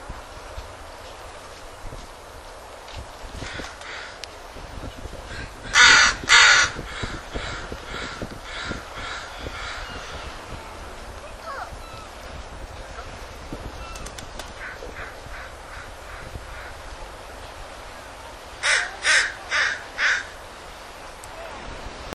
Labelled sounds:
American Crow (Corvus brachyrhynchos)
- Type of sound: call